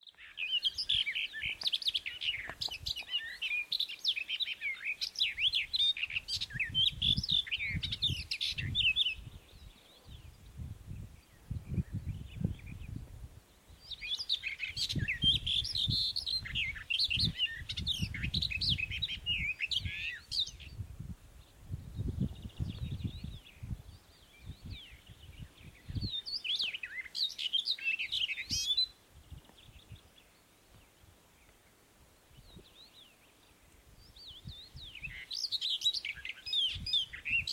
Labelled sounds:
Barred Warbler (Curruca nisoria)
- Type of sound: song
- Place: Paldiski linn, Harju maakond, Estonia
- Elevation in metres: 20
- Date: 2016-06-15 06:00